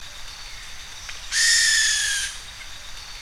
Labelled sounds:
Yellow-throated Woodpecker (Piculus flavigula)
- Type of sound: call
- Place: Boa Nova humid area, Bahia, Brazil
- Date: 2004-02-05 07:30
- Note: ID certainty 100%. (Archiv. tape 307 side B track 26 seq. A)